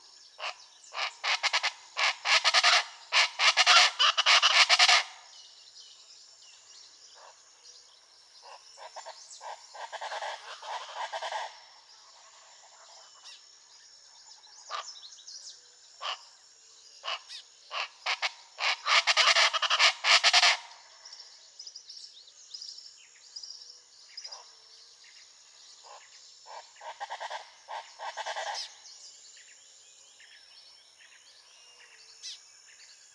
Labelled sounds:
Colombian Chachalaca (Ortalis columbiana)
- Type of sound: song